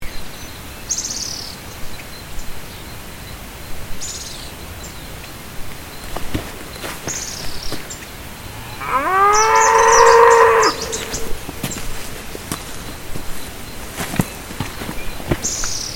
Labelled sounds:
Agile Tit-Tyrant (Uromyias agilis)
- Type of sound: song
- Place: Reserva Guaquira, Vereda Pueblo Nuevo, Ubaque, Cundinamarca, Colombia
- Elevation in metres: 2800
- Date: 2017-03-19 15:00
- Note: Same male in XC406053 but 1 minute after third cut